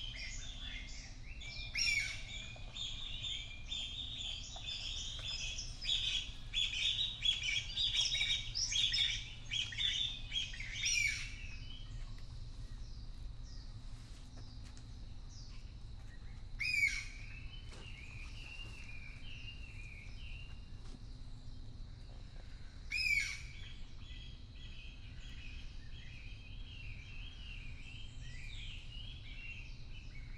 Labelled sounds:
Chinese Bamboo Partridge (Bambusicola thoracicus)